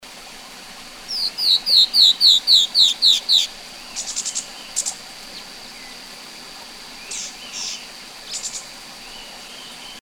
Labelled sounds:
Star-throated Antwren (Rhopias gularis)
- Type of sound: canto
- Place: Parq. Municipal Morro do Ouro, Apiai-SP, São Paulo, Brazil
- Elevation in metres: 1080
- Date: 2017-03-22 07:10
- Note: remarks:3 indivíduos visualizados; habitat:Mata Atlântica - altitude; recorder:Sony PCM-M10; microphone:Sennheiser ME-066; volume setting:5.; weather:Nublado